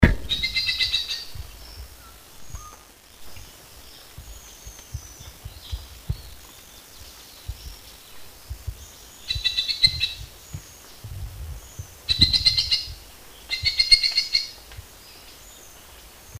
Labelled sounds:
Giant Sunbird (Dreptes thomensis)
- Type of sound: call
- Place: near Bom Sucesso, on the way to Sao Tome peak, Sao Tome
- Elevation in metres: 1200
- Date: 2008-08-09 08:30